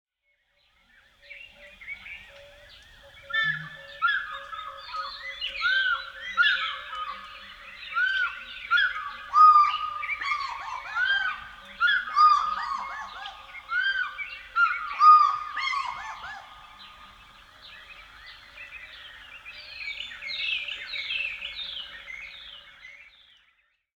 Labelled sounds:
African Fish Eagle (Haliaeetus vocifer)
- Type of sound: duet, song
- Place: Kafue National Park, Zambia
- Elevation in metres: 1100
- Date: 2023-08-26 07:30